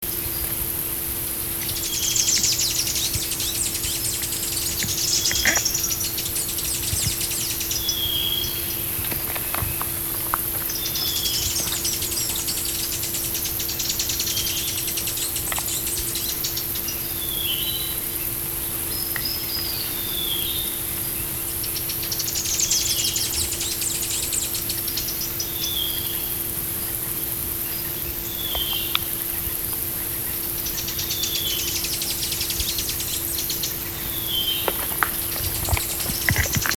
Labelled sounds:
Piura Hemispingus (Sphenopsis piurae)
- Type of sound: song
- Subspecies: piurae
- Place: Utuana, Canton Calvas, Loja, Ecuador
- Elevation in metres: 2250
- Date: 2001-05-24 09:00
- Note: Piura Hemispingus